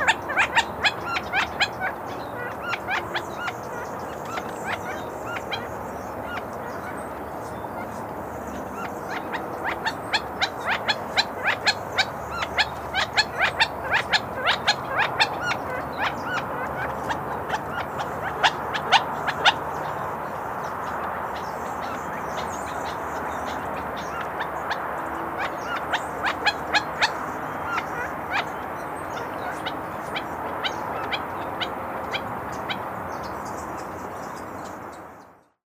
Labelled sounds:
Gambel's Quail (Callipepla gambelii)
- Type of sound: call